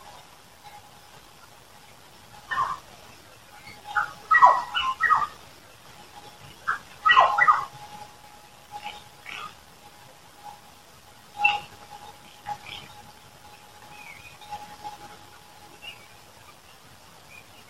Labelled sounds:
Eurasian Jay (Garrulus glandarius)